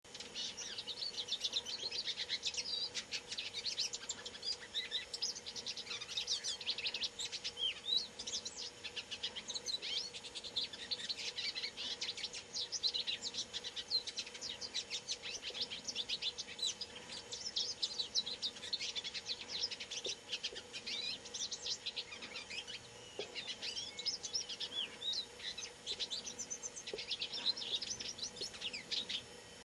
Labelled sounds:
Hooded Siskin (Spinus magellanicus)
- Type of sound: song
- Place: Manguera Azul, Lavalleja, Uruguay
- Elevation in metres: 00
- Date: 2007-06-11 12:30